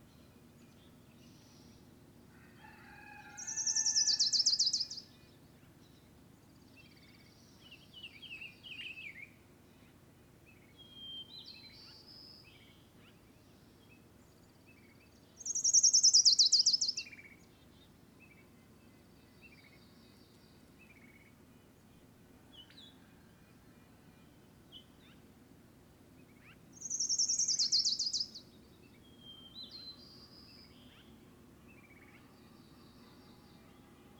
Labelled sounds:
Orange-crowned Warbler (Leiothlypis celata)
- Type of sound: song